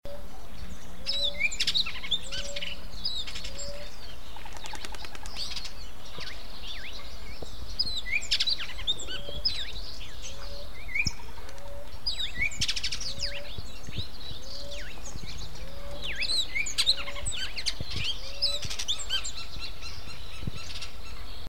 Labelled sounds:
Hooded Oriole (Icterus cucullatus)
- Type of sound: song
- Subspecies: trochiloides
- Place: San Isidro, Rio La Purisima, Baja Sur, Mexico
- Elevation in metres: 100
- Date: 2007-03-16 09:00